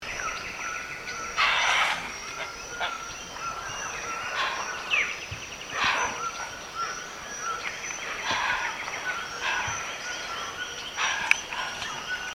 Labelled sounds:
Hoatzin (Opisthocomus hoazin)
- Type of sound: call
- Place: Cristalino Jungle Lodge-Cigana, Mato Grosso, Brazil
- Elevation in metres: 240
- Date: 2018-08-13 08:00